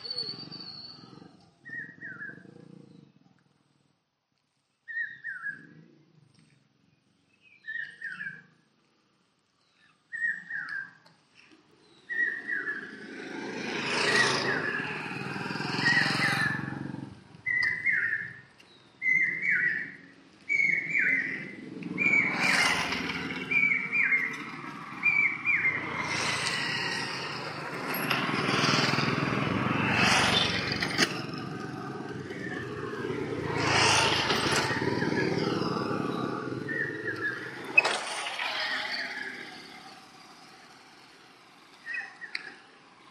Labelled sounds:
Common Hawk-Cuckoo (Hierococcyx varius)